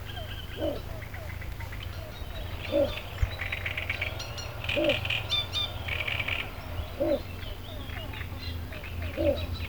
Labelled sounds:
Little Bittern (Ixobrychus minutus)
- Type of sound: song
- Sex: male
- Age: adult
- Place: Pelleautier, Hautes-Alpes, Provence-Alpes-Côte d'Azur, France
- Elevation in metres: 950
- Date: 2020-05-25 09:00